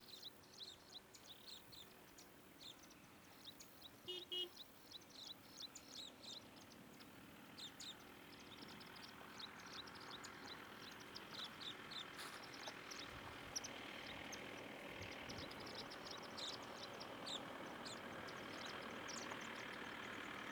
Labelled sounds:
Graceful Prinia (Prinia gracilis)
- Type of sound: song
- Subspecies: hufufae
- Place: Hamala, Northern Governorate, Bahrain
- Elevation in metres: 0
- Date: 2022-01-07 14:30